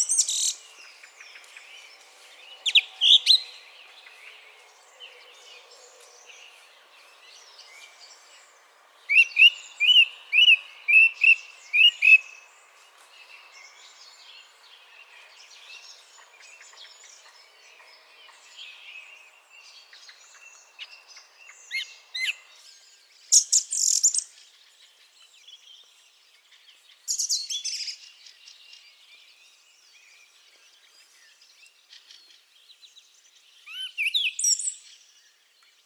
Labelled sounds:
Song Thrush (Turdus philomelos)
- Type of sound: song